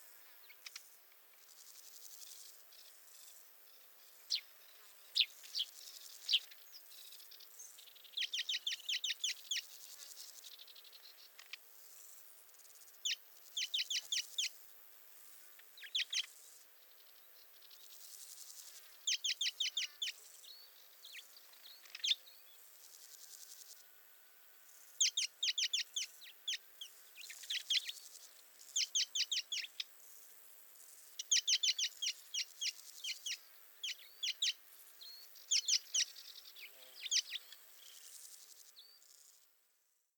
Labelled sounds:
Eurasian Tree Sparrow (Passer montanus)
- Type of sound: call